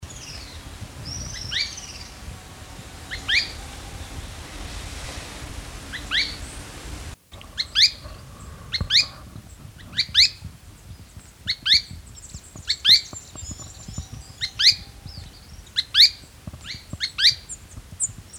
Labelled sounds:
Azara's Spinetail (Synallaxis azarae)
- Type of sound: song
- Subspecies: media
- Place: Imbabura: Intag: Laguna Cuicocha-Apuela road, Ecuador
- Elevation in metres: 3200
- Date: 1995-01-10 10:10